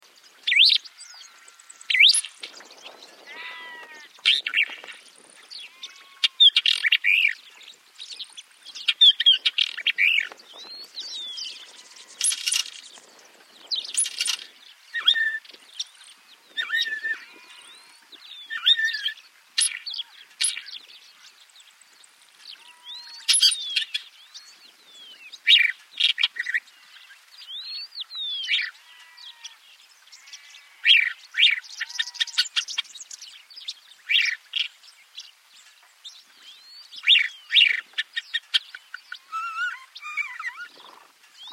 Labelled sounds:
Capped Wheatear (Oenanthe pileata)
- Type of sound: song
- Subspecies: pileata
- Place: De Hoop Nature Reserve, South Africa
- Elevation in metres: 100
- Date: 2010-07-23 14:00